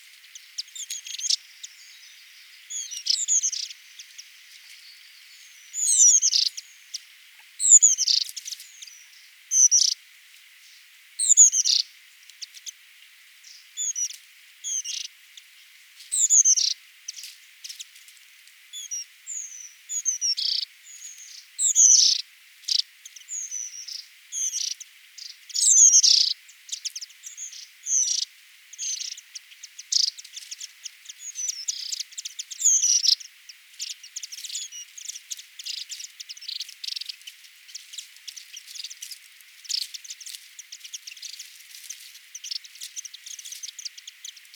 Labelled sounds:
Rufous-winged Fulvetta (Schoeniparus castaneceps)
- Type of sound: call
- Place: Dirang, India
- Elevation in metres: 1800
- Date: 2024-02-17 16:30